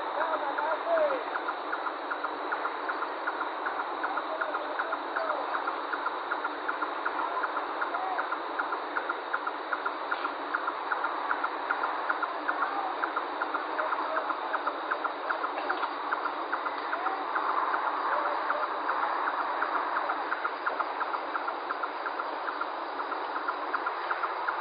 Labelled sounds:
Red-necked Nightjar (Caprimulgus ruficollis)
- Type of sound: song